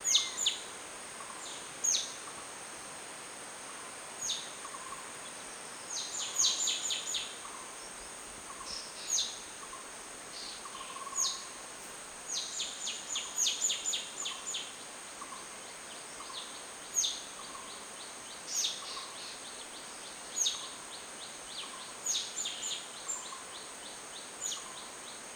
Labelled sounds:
Mountain Bulbul (Ixos mcclellandii)
- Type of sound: song
- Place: Chang Khoeng, Mae Chaem District, Chiang Mai, Thailand
- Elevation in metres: 1100
- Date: 2023-06-18 09:30